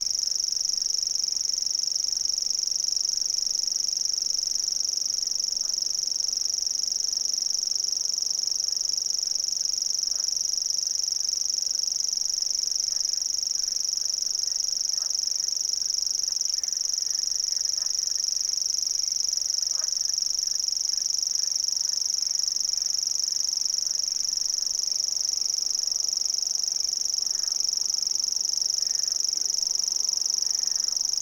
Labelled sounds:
Common Grasshopper Warbler (Locustella naevia)
- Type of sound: crex crex, song
- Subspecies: naevia
- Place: Saint-Vigor-d'Ymonville, Seine-Maritime, Normandie, France
- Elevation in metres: 0
- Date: 2018-06-18 02:00
- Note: crex crex song (far in the background)